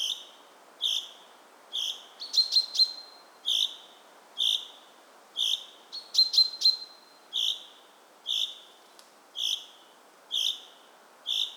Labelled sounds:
Common Chaffinch (Fringilla coelebs)